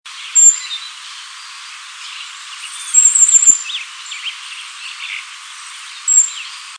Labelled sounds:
Western Spindalis (Spindalis zena)
- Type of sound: call
- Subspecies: pretrei
- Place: Cayo Coco, Ciego de Avila, Cuba
- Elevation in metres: 5
- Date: 2011-04-10 08:00